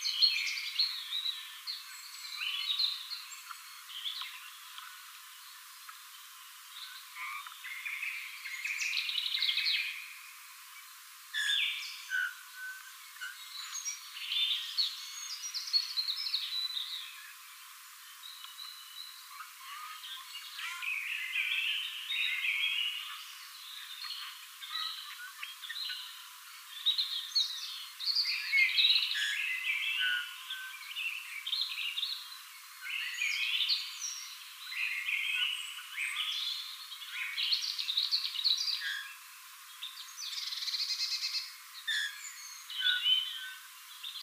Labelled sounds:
Eurasian Bullfinch (Pyrrhula pyrrhula)
- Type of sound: song